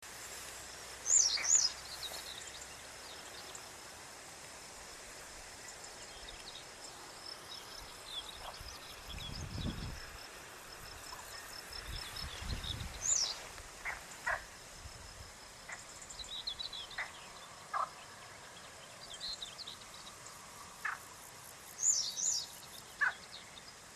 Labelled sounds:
Western Yellow Wagtail (Motacilla flava)
- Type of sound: song
- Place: Donões, Montalegre, Vila Real, Portugal
- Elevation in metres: 950
- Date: 2018-07-07 10:12